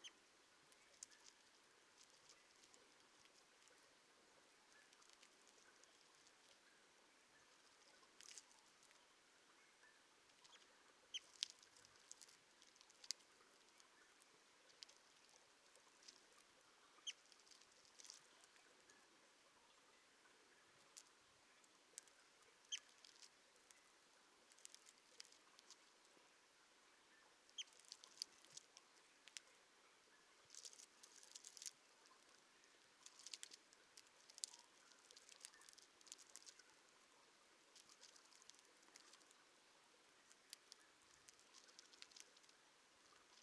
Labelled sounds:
Red Crossbill (Loxia curvirostra)
- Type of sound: flight call